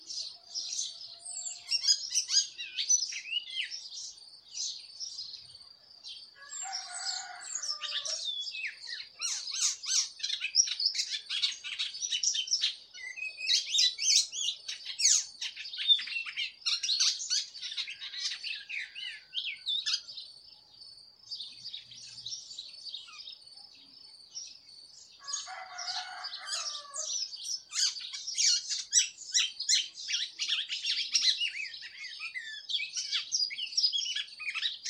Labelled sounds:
Icterine Warbler (Hippolais icterina)
- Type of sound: song
- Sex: male
- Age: adult
- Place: Kupina, Općina Oprisavci, Brodsko-posavska županija, Croatia
- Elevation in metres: 80
- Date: 2021-05-23 08:30